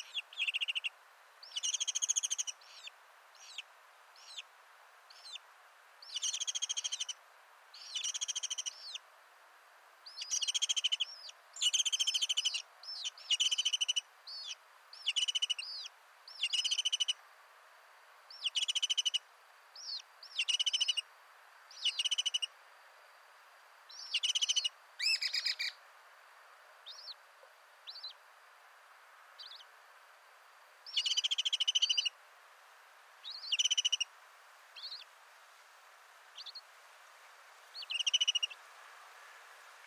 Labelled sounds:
Cliff Flycatcher (Hirundinea ferruginea)